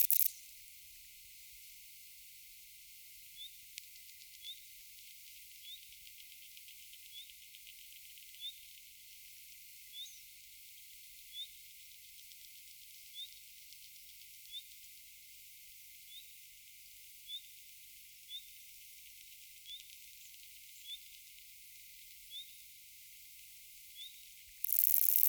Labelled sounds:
Long-winged Conehead (Conocephalus fuscus)
- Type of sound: calling song